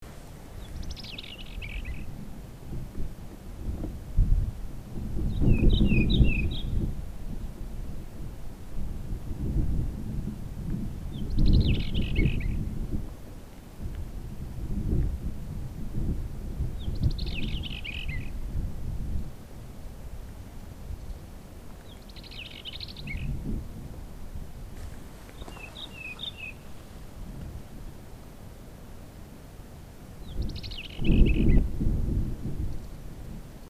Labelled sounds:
White-crowned Wheatear (Oenanthe leucopyga)
- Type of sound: song
- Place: Golumima, Errachidia Province, Morocco
- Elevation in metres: 950
- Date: 2013-01-30 12:00